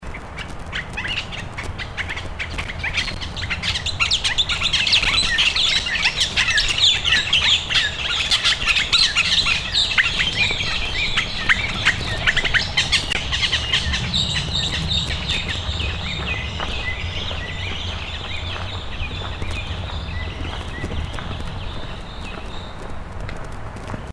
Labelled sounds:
Colombian Mountain Grackle (Macroagelaius subalaris)
- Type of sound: song
- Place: Soata (Reserva de Aves para Amazilia castaneiventris y Macroagelaius), Colombia
- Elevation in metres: 2450
- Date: 2012-07-03 06:09